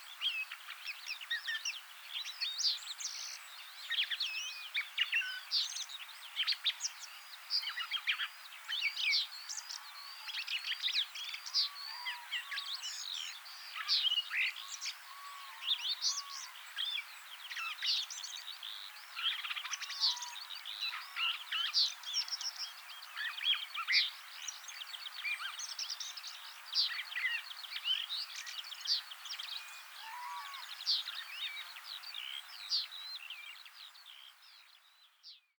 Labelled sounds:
Song Thrush (Turdus philomelos)